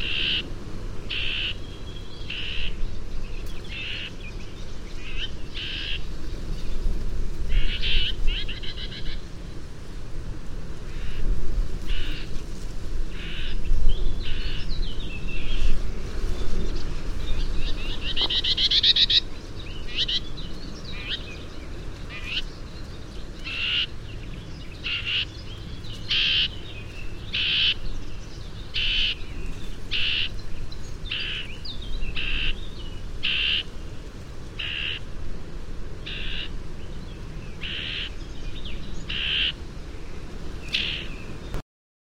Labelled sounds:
Common Whitethroat (Curruca communis)
- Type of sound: alarm call